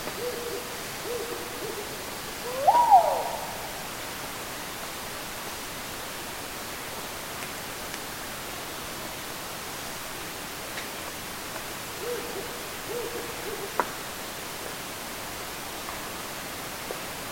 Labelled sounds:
African Wood Owl (Strix woodfordii)
- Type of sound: call
- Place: Dibililo camp, Mafwemiro forest, Mpwapwa, Dodoma Region, Tanzania
- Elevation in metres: 1972
- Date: 2019-06-05 05:24